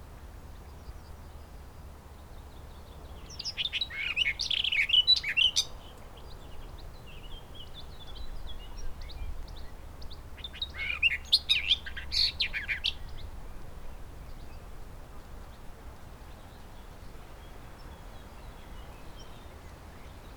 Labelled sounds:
Barred Warbler (Curruca nisoria)
- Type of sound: song